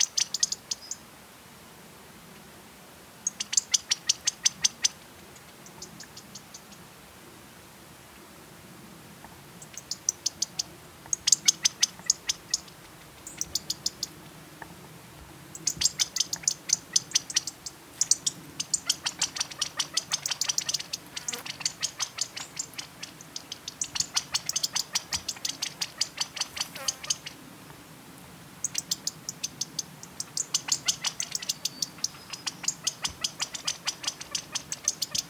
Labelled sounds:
California Quail (Callipepla californica)
- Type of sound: call